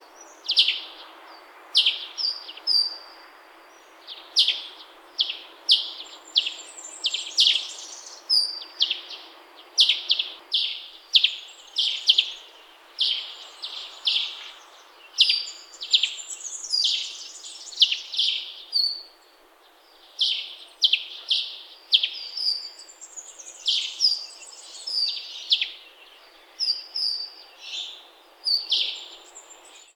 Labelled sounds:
New Holland Honeyeater (Phylidonyris novaehollandiae)
- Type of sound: call, song
- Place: Earlwood, Canterbury City Council, New South Wales, Australia
- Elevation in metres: 0
- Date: 2015-08-22 06:00
- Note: Dawn chorus call. Several birds